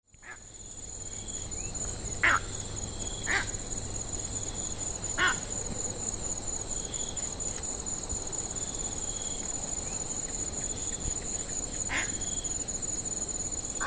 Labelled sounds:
Little Egret (Egretta garzetta)
- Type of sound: call
- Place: Nam Kham Nature Reserve, Chiang Saen District, Chiang Rai, Thailand
- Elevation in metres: 360
- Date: 2015-10-08 18:15